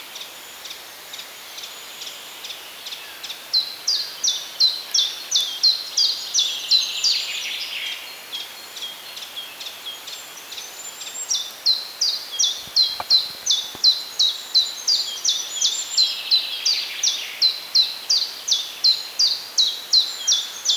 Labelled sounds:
Common Chiffchaff (Phylloscopus collybita)
- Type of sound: song
- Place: Salo, Southwest Finland, Finland
- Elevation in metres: 90
- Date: 2021-06-05 05:17
- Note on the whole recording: Boreal forest